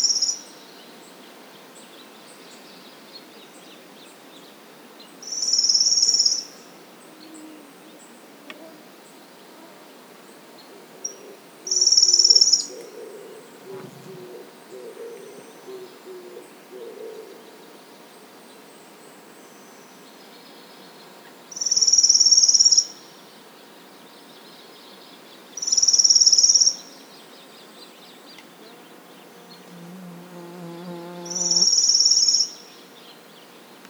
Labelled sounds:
Pale-legged Leaf Warbler (Phylloscopus tenellipes)
- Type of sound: song